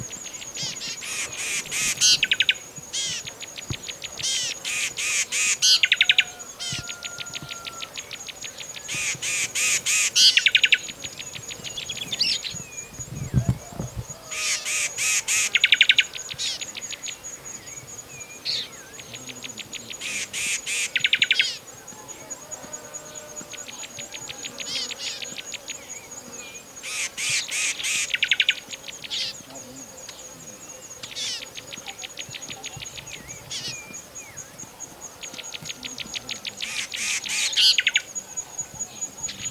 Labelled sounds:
Rattling Cisticola (Cisticola chiniana)
- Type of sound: call, song
- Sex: female, male
- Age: adult
- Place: Gwassi South (near Magunga), Gwassi, Homa Bay County, Kenya
- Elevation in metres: 1200
- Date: 2023-06-02 07:00